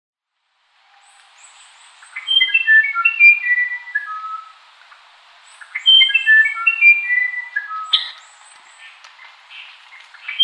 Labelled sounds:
Musician Wren (Cyphorhinus arada)
- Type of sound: song
- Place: Rio Grande area, Bolivar, Venezuela
- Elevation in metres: 100
- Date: 1994-02-13
- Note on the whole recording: ID certainty 100%. (Archiv. tape 7 side A track 24 seq. A)